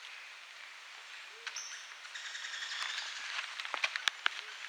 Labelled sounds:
Sepia-capped Flycatcher (Leptopogon amaurocephalus)
- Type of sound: song
- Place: Colosó, Sucre, Colombia
- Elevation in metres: 180
- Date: 2019-12-11 08:23
- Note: Dry forest habitat. Rapid series of descending notes